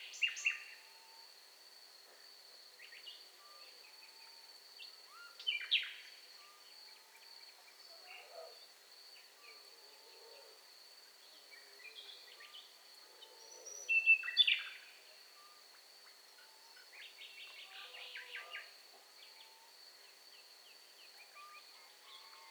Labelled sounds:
Common Nightingale (Luscinia megarhynchos)